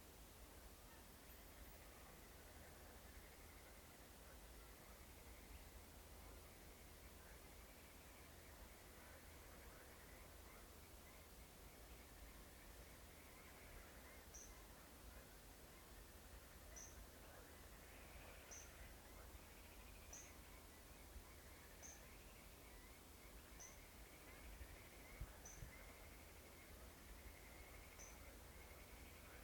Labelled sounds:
Spotted Crake (Porzana porzana)
- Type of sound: song